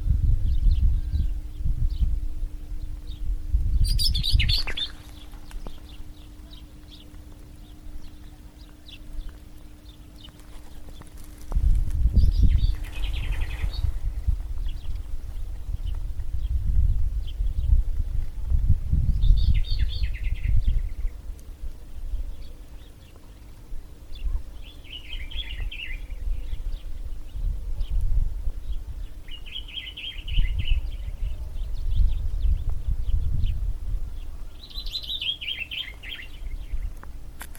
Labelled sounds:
White-crowned Wheatear (Oenanthe leucopyga)
- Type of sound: song